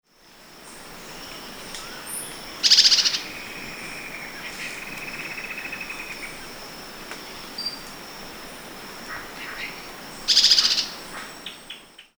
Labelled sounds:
Silvery-flanked Antwren (Myrmotherula luctuosa)
- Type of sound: chamado
- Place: RPPN Pedra D'Anta, Lagoa dos Gatos-PE, Pernambuco, Brazil
- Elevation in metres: 595
- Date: 2017-06-09 07:30
- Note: remarks:Macho adulto; habitat:Mata Atlântica - altitude; recorder:Sony PCM-M10; microphone:Sennheiser ME-066; volume setting:6.; weather:Nublado